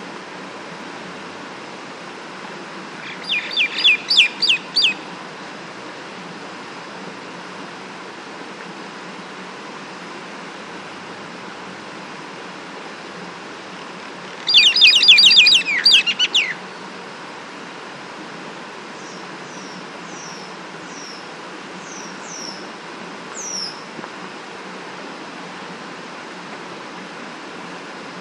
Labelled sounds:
Common Myna (Acridotheres tristis)
- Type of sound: song